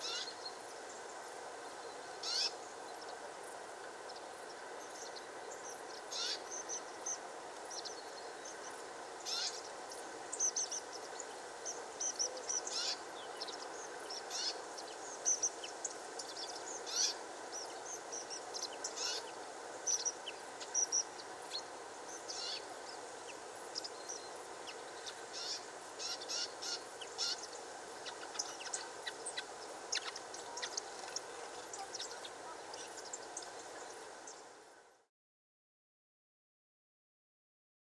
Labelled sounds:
Brambling (Fringilla montifringilla)
- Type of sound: call